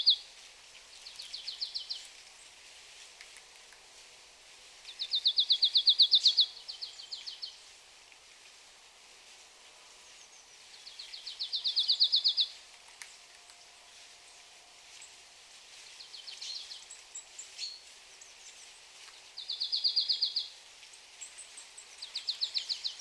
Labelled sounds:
Marsh Tit (Poecile palustris)
- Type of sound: song